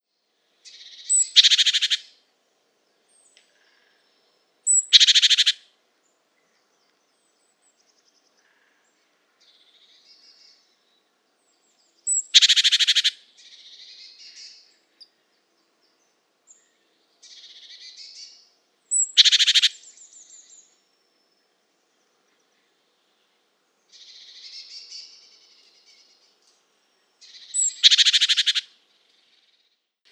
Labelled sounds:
Great Tit (Parus major)
- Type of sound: call
- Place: Baggböle, Umeå, Västerbottens län, Sweden
- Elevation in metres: 10
- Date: 2022-02-20 08:00